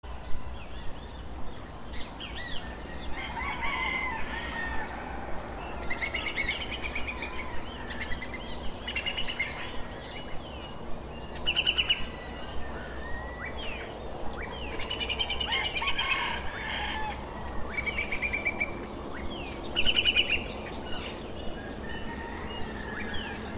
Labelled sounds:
Hudsonian Whimbrel (Numenius hudsonicus)
- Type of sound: call
- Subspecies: hudsonicus
- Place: Chomes, Puntarenas, Costa Rica
- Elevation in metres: 0
- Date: 2017-01-24 06:00